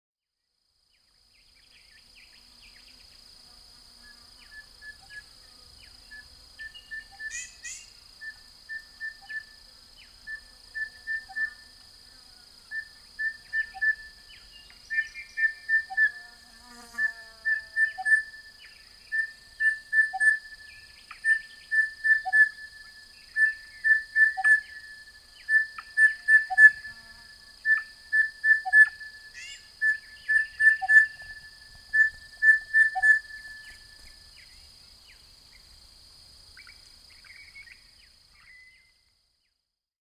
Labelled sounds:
Crested Bellbird (Oreoica gutturalis)
- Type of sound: song
- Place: Nombinnie Nature Reserve, New South Wales, Australia
- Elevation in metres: 160
- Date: 2021-10-06 18:30